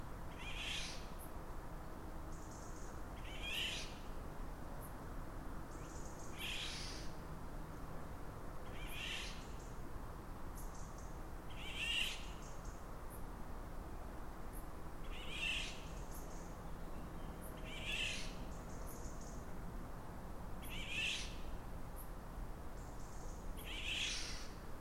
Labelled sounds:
Eurasian Golden Oriole (Oriolus oriolus)
- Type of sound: call
- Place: Tübingen (near Mössingen), Tübingen, Baden-Württemberg, Germany
- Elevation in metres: 500
- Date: 2015-07-07 21:00